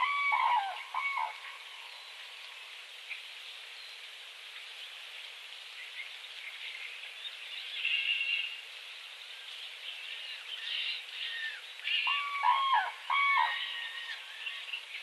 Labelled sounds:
Common Crane (Grus grus)